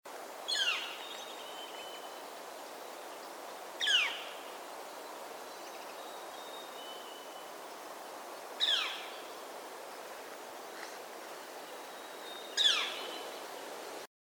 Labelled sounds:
Northern Flicker (Colaptes auratus)
- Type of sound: call
- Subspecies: martirensis
- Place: La Corona Arriba, Sierra San Pedro Martir, Baja California, Mexico
- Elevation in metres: 2300
- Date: 2001-06-15 06:35
- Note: subspecies by Grinnell; otherwise collaris